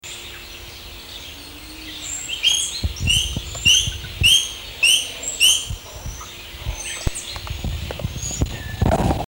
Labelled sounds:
Tongan Megapode (Megapodius pritchardii)
- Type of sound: call
- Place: Tonga Vai Kona, Niuafo'ou Island, Tonga
- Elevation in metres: 40
- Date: 2010-09-27